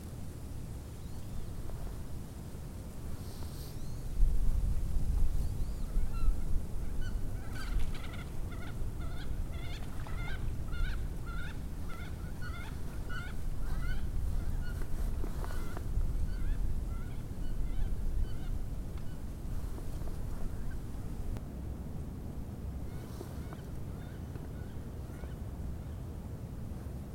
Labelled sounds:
Wood Duck (Aix sponsa)